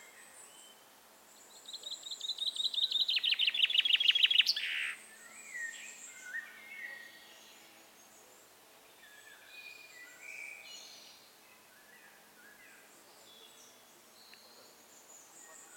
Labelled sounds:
Common Chaffinch (Fringilla coelebs)
- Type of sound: song